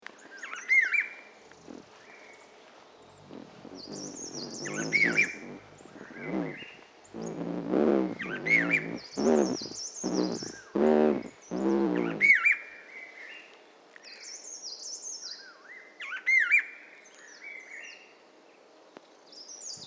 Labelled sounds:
Silver-eared Laughingthrush (Trochalopteron melanostigma)
- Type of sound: song
- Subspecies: melanostigma
- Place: Ang Ka Summit Trail, Doi Inthanon National Park, Thailand
- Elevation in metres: 2600
- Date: 2017-04-01 06:36
- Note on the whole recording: perched in tree above summit car park, another one or two birds replying to call